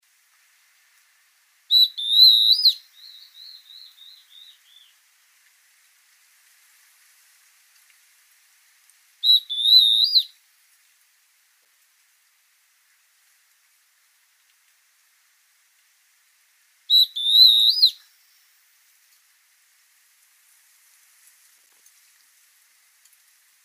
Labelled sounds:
Stripe-backed Antbird (Myrmorchilus strigilatus)
- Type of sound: song
- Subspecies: strigilatus
- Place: Chapada do Araripe caatinga, Ceará, Brazil
- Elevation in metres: 950
- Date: 2011-07-22